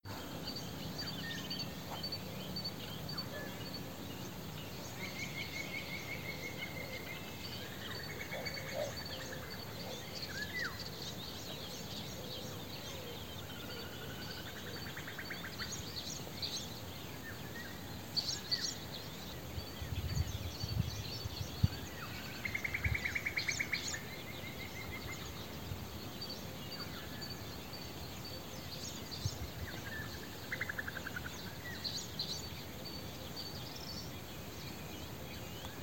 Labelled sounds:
Common Cuckoo (Cuculus canorus)
- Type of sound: call
- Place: Cuenca Alta del Manzanares (near Soto del Real), Madrid, Comunidad de Madrid, Spain
- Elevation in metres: 900
- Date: 2020-05-18 9:31
- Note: ¿Milano real? Grabado en bosque claro de Quejigos, Robles y sotobosque de buena densidad. Escaramujos, Majuelos. Grabación amplificada